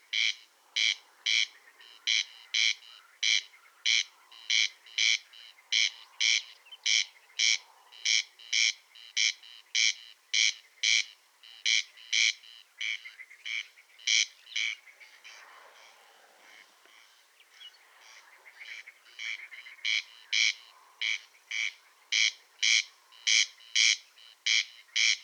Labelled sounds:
Corn Crake (Crex crex)
- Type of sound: song